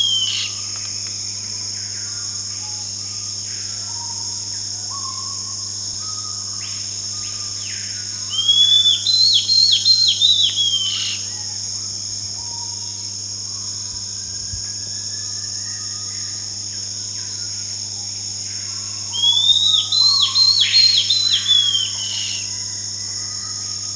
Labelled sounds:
Hairy-crested Antbird (Rhegmatorhina melanosticta)
- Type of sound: call